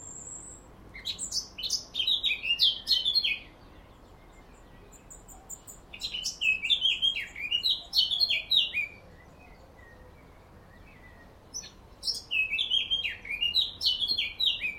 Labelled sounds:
Eurasian Blackcap (Sylvia atricapilla)
- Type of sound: song
- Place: Poitiers, Vienne, Nouvelle-Aquitaine, France
- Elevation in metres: 100
- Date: 2017-04-16 09:30
- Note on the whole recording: Perched in a birch in a city garden